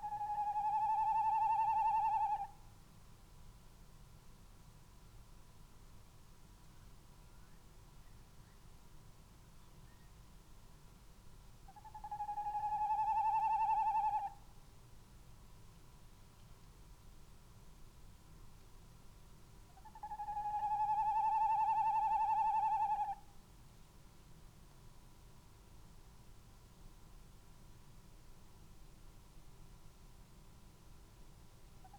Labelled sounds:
Tawny Owl (Strix aluco)